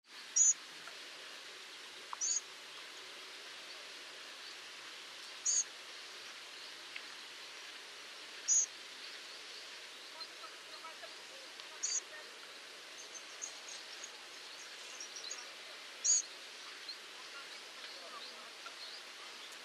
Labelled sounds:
Dunnock (Prunella modularis)
- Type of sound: call
- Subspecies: modularis
- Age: juvenile
- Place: Vysoké Tatry, Poprad, Prešovský kraj, Slovakia
- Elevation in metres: 1700
- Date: 2020-08-08 15:00
- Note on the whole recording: fledgling